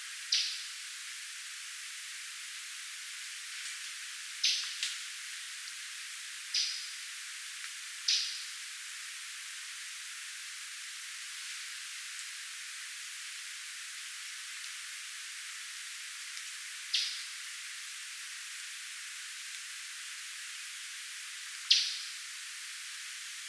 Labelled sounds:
Evergreen Forest Warbler (Bradypterus lopezi)
- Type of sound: call